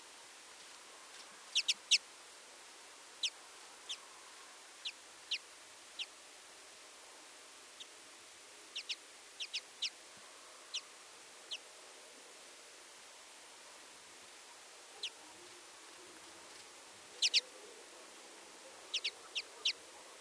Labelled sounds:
Twite (Linaria flavirostris)